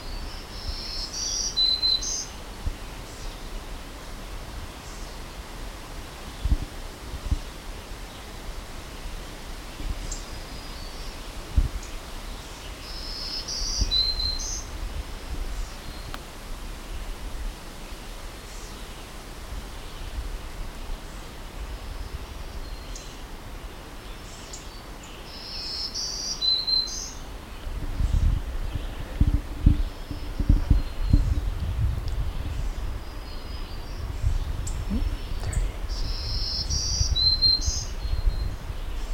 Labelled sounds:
Black-throated Green Warbler (Setophaga virens)
- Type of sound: song
- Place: Forks Township (near Forksville), Sullivan County, Pennsylvania, United States
- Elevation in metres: 340
- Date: 2020-07-15 09:00
- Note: Hardwood forest